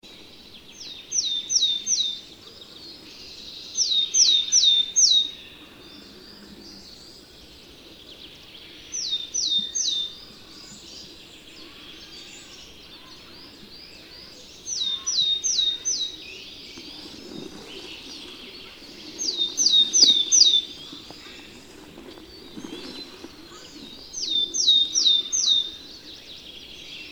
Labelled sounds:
Willow Tit (Poecile montanus)
- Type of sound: song
- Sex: male
- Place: Noteć Forest (near Chlebowo), Wielkopolskie Voivodeship, Poland
- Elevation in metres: 70
- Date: 2014-03-22 08:30